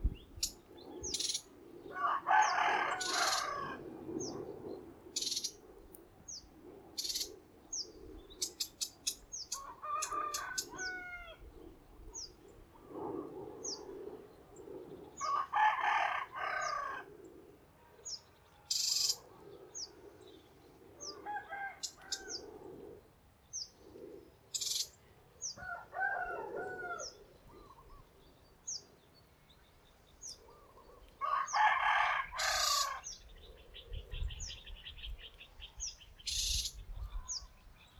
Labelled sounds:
Thick-billed Warbler (Arundinax aedon)
- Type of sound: call